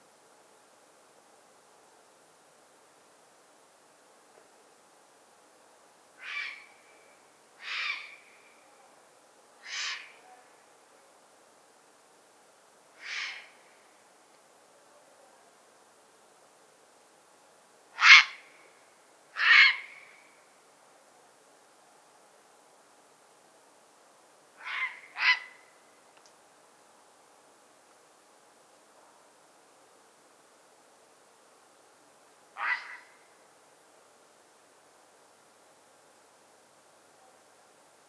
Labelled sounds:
Grey Heron (Ardea cinerea)
- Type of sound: nocturnal flight call
- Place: Ida Gerhard, Netherlands
- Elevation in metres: 10
- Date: 2022-08-15 02:47